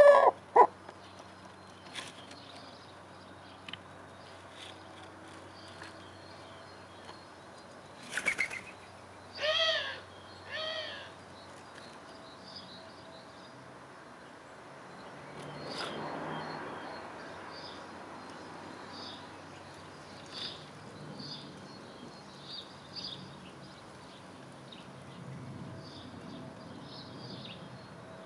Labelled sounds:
Eurasian Collared Dove (Streptopelia decaocto)